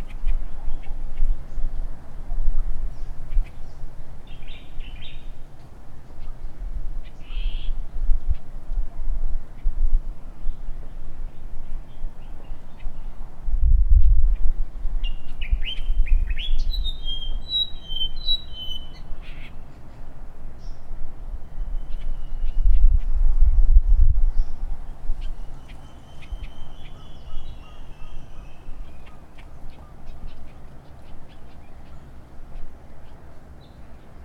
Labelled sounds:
Brown-throated Wattle-eye (Platysteira cyanea)
- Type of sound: call, song
- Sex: female, male
- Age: juvenile
- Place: Tanji, Kombo South, West Coast Region, Gambia
- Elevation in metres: 10
- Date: 2016-03-13 07:30
- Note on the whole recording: presumed family group moving around bamboo and mangroves